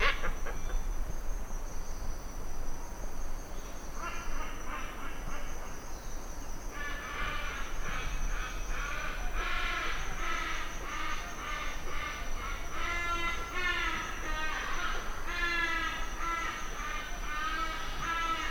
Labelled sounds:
Silvery-cheeked Hornbill (Bycanistes brevis)
- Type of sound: call